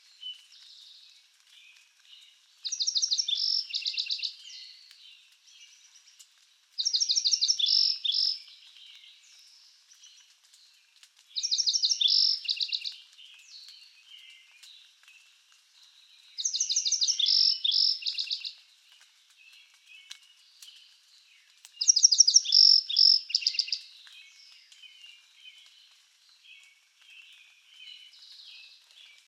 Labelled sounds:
Yellow-eyed Junco (Junco phaeonotus)
- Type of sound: song